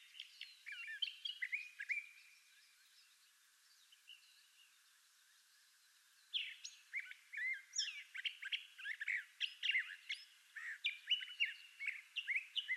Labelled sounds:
Curve-billed Thrasher (Toxostoma curvirostre)
- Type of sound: song